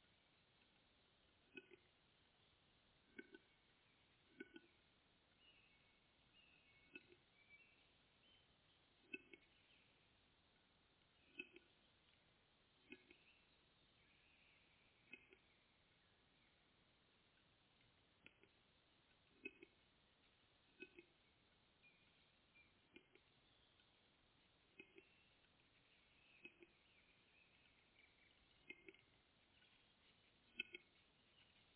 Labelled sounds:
Western Capercaillie (Tetrao urogallus)
- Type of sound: song